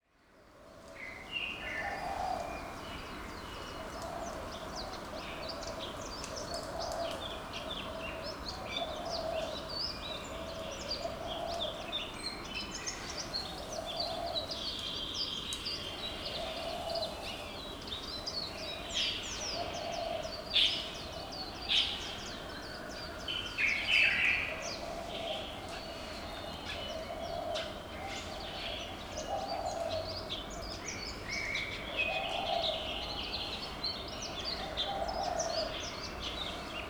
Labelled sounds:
Swinhoe's White-eye (Zosterops simplex)
- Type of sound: song, whisper song
- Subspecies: simplex
- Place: Tianlin Community, Shanghai, China
- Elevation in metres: 10
- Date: 2024-04-26 05:32